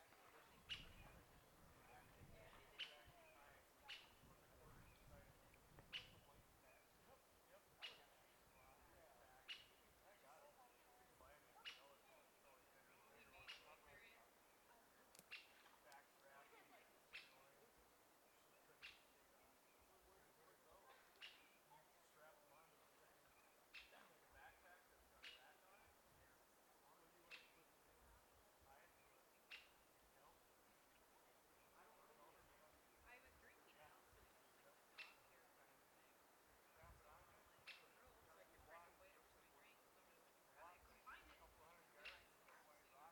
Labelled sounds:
American Three-toed Woodpecker (Picoides dorsalis)
- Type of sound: call
- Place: Jackson, Teton County, Wyoming, United States
- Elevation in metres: 2000
- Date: 2019-08-13 14:30